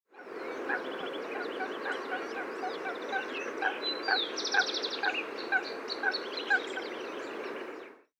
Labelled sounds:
White-winged Coot (Fulica leucoptera)